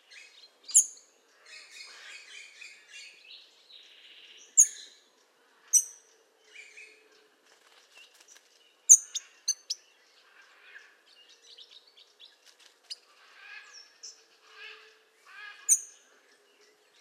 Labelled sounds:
Cinnamon-bellied Saltator (Saltator grandis)